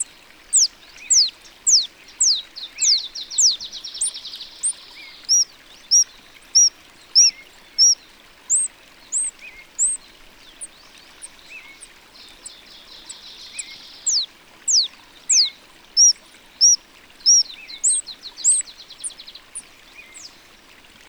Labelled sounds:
White-browed Hemispingus (Kleinothraupis auricularis)
- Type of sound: dawn song